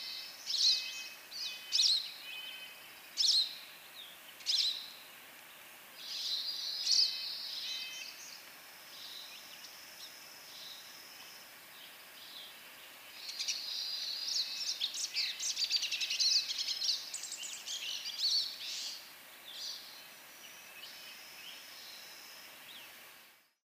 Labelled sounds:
Pine Siskin (Spinus pinus)